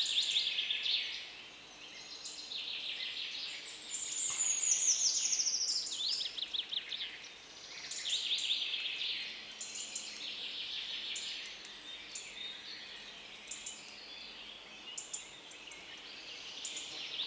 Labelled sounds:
Eurasian Treecreeper (Certhia familiaris)
- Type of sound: song